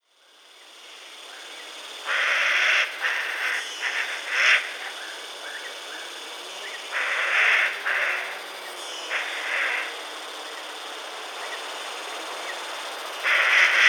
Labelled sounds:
Black Hornbill (Anthracoceros malayanus)
- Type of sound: call
- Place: Rainforest Discovery Center, Canopy Tower, Sepilok, Sandakan, Sabah, Malaysia
- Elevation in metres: 30
- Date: 2017-12-22 17:02